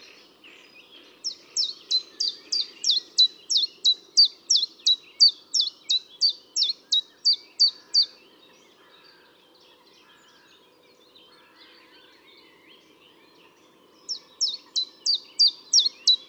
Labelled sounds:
Common Chiffchaff (Phylloscopus collybita)
- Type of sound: song